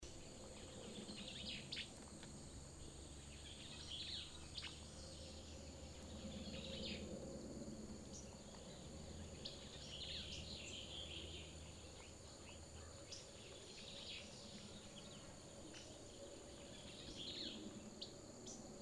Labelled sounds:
American Grey Flycatcher (Empidonax wrightii)
- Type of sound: call, song
- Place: San Bernardino National Wildlife Refuge, Cochise County, Arizona, United States
- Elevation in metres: 1100
- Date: 2009-08-20 07:28
- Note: regular call and two song phrases (start); wintering bird or possibly a migrant (not a breeder)